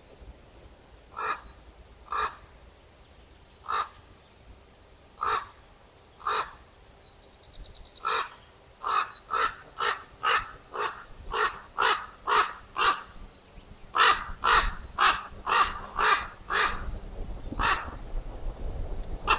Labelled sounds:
Northern Raven (Corvus corax)
- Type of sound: call